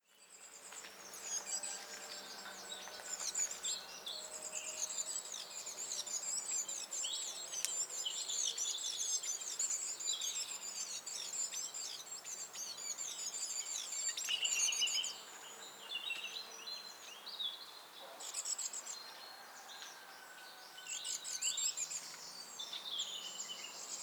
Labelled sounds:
Great Tit (Parus major)
- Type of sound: call
- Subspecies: excelsus
- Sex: female, male
- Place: Ain Draham, Jendouba, Tunisia
- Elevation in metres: 650
- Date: 2015-05-13 08:30
- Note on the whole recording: A pair displaying, wings down and vibrating